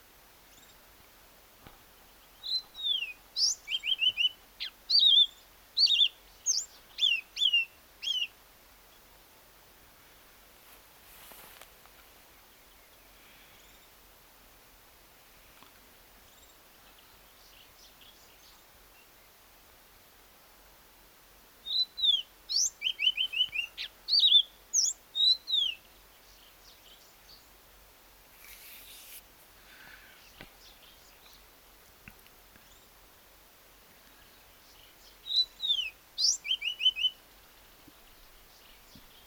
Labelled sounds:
Kalahari Scrub Robin (Cercotrichas paena)
- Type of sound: call
- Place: Bankfontein farm along Berg river, Luckhof, Free State, South Africa
- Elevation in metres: 1200
- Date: 2018-05-10 13:30